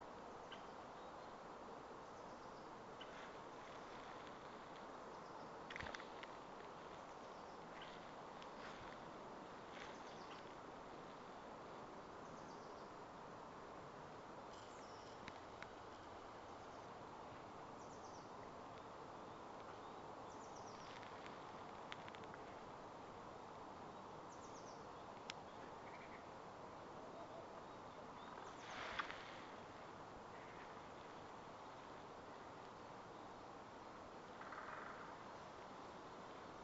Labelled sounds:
Eurasian Blue Tit (Cyanistes caeruleus)
- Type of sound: call
- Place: Russian Federation Cheboksary, gorod Cheboksary, Chuvashia, Russian Federation
- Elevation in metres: 170
- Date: 2013-03-23 10:00